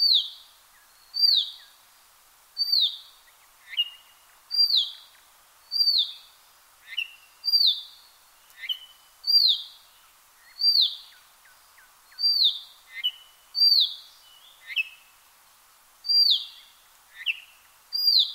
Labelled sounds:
Blyth's Reed Warbler (Acrocephalus dumetorum)